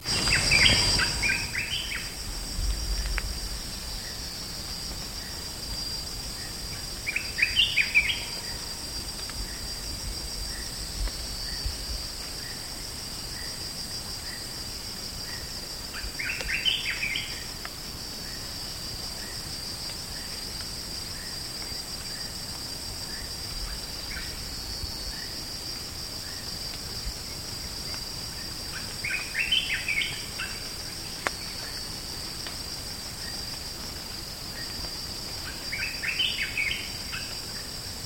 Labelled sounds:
Olive-winged Bulbul (Pycnonotus plumosus)
- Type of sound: song
- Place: Sumatra, Way Kambas, Indonesia
- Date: 2002-04-28
- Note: Previously published on AVoCet as AV5573. Certainty: 100%. ID determined by: not specifically indicated; recordist normally sees birds recorded and indicates if any question; matches XC 29595. GPS: GeoHack